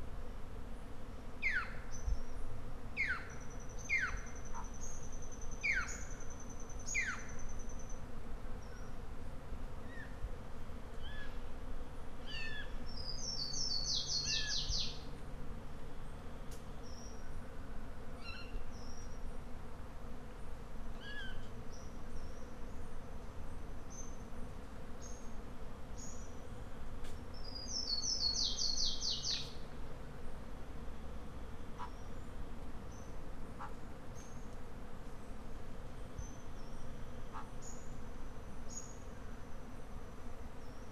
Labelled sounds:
Black-chested Jay (Cyanocorax affinis)